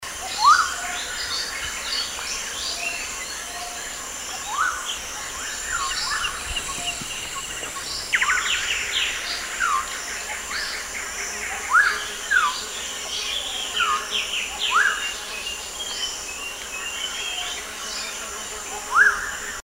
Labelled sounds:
Black-winged Oriole (Oriolus nigripennis)
- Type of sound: song
- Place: Mankon Sacred Forest, Mankon, Cameroon
- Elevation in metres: 1250
- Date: 2012-04-03
- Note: singing from the upper canopy